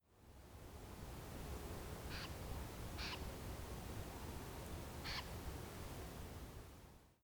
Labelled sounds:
Common Snipe (Gallinago gallinago)
- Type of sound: flight call
- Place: Gmina Białośliwie (near Dębówko Nowe), Powiat pilski, wielkopolskie, Poland
- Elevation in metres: 90
- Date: 2019-08-21 19:51